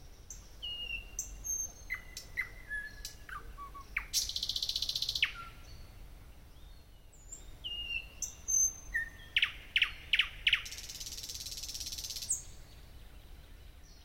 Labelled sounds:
Thrush Nightingale (Luscinia luscinia)